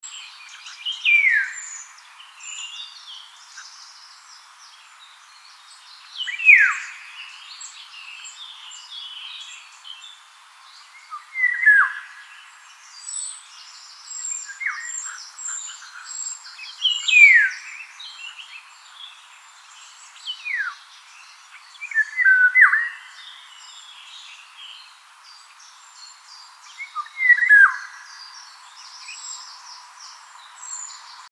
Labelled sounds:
Eurasian Golden Oriole (Oriolus oriolus)
- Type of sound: song
- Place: h Germany Augsburg - Siebentischwald -Lech
- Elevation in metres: 500
- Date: 2011-07-17 08:00